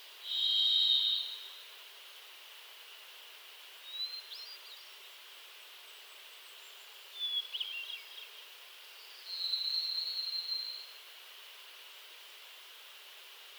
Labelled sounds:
Varied Thrush (Ixoreus naevius)
- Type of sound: song